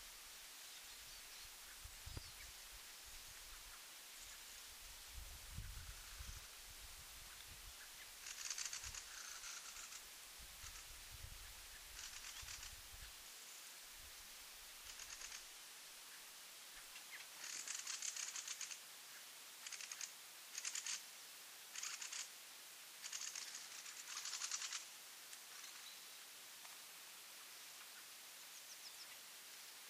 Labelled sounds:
Mistle Thrush (Turdus viscivorus)